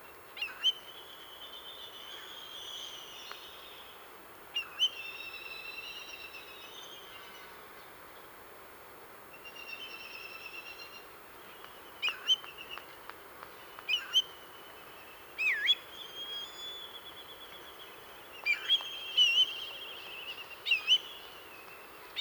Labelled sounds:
Bristle-thighed Curlew (Numenius tahitiensis)
- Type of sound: call